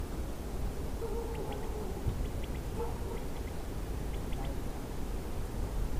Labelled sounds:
Common Quail (Coturnix coturnix)
- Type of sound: call
- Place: Nieuwvliet, Sluis, Zeeland, Netherlands
- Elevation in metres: 0
- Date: 2022-06-04 23:39